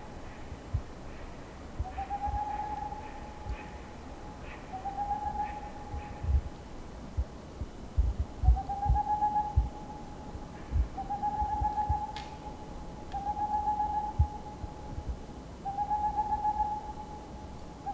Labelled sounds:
Boreal Owl (Aegolius funereus)
- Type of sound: song